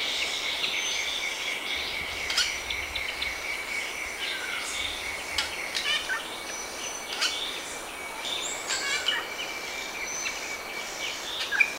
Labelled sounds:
Crested Drongo (Dicrurus forficatus)
- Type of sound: call